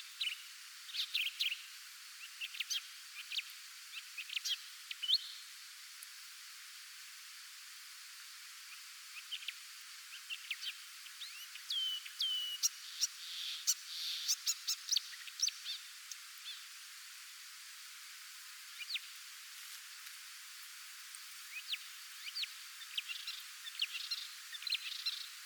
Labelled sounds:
Marsh Warbler (Acrocephalus palustris)
- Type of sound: song